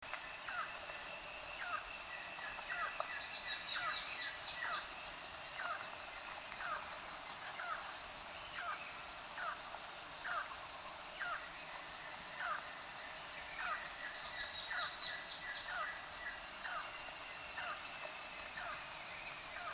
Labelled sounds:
Southern Mealy Amazon (Amazona farinosa)
- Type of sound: flight call
- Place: Purus River, Boca do Acre, State of Amazonas, Brazil
- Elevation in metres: 150
- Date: 2016-05-24 06:30